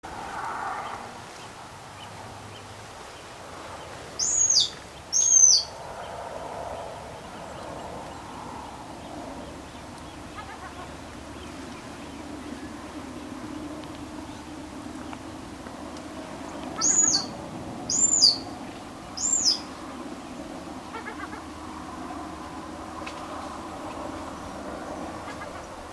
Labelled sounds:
Western Marsh Harrier (Circus aeruginosus)
- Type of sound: begging call
- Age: juvenile
- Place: Kozlovskiy rayon, Chuvashia, Russian Federation
- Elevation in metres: 50
- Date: 2015-07-18 07:00